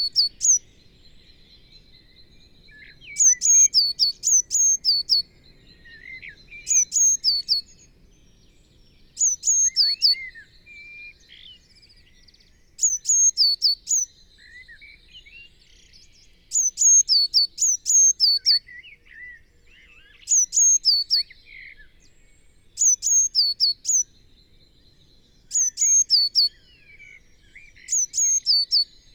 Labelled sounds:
Eurasian Blue Tit (Cyanistes caeruleus)
- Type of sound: song